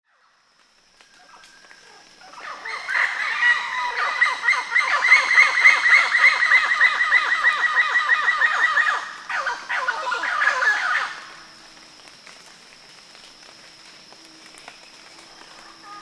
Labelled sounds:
Red-browed Amazon (Amazona rhodocorytha)
- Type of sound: canto
- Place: RPPN Estação Veracel, Porto Seguro-BA, Bahia, Brazil
- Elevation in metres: 80
- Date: 2017-06-30 06:45
- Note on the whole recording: habitat:Mata Atlântica - baixada; recorder:Sony PCM-M10; microphone:Sennheiser ME-066; volume setting:5.; weather:Nublado